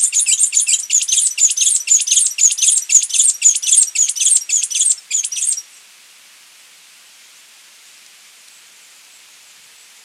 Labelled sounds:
Scarlet-bellied Mountain Tanager (Anisognathus igniventris)